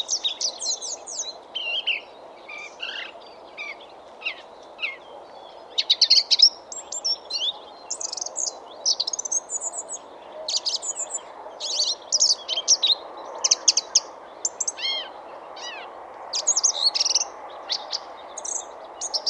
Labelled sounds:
Song Thrush (Turdus philomelos)